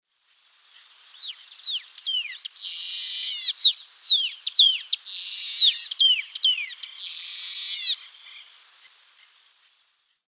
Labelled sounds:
Long-tailed Meadowlark (Leistes loyca)
- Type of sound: song
- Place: PN Lago Puelo, Chubut, Argentina